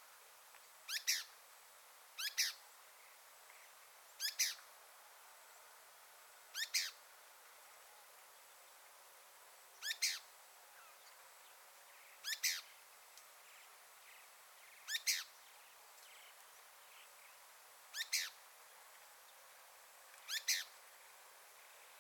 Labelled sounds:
Pale-breasted Spinetail (Synallaxis albescens)
- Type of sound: song